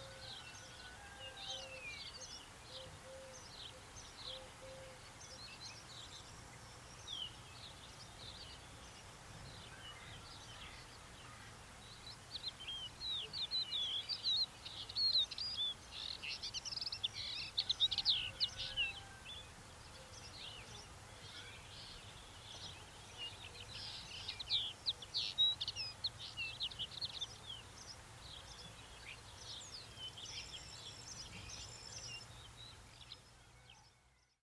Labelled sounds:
Crested Lark (Galerida cristata)